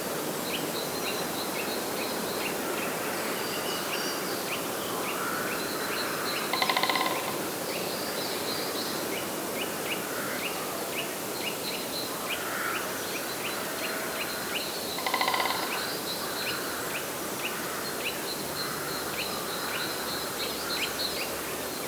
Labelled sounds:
Great Spotted Woodpecker (Dendrocopos major)
- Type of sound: drumming